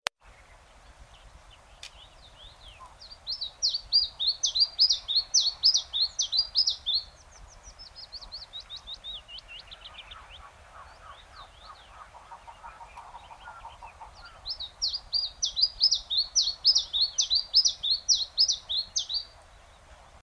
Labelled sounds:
Common Chiffchaff (Phylloscopus collybita)
- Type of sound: song
- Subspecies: tristis
- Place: Mäkiluoto, Kirkkonummi, Uusimaa, Finland
- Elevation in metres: 5
- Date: 2015-06-06 13:00